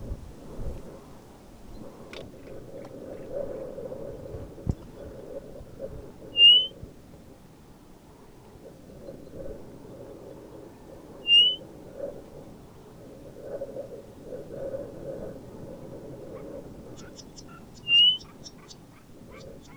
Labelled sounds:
Cape Longclaw (Macronyx capensis)
- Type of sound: call